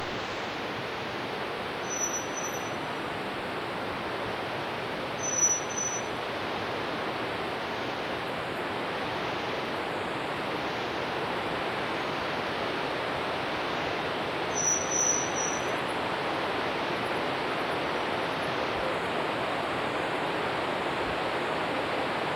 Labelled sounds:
White-crowned Forktail (Enicurus leschenaulti)
- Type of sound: call
- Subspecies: leschenaulti
- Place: Gunung Gede National Park, Java, Indonesia
- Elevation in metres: 1660
- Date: 1996-04-06
- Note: Not seen, Id not 100%